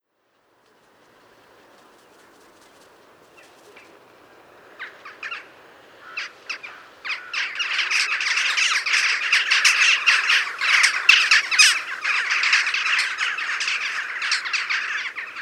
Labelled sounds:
Western Jackdaw (Coloeus monedula)
- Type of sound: call, flight call
- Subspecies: soemmerringii
- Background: Rook (Corvus frugilegus)
- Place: Tartu, Tartu City, Tartu maakond, Estonia
- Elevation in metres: 70
- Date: 2020-11-12 16:00
- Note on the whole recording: Restless flock and communal calls. HPF NR